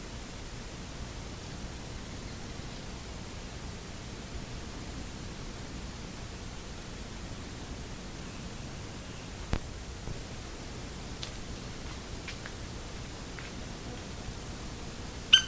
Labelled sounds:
Lineated Woodpecker (Dryocopus lineatus)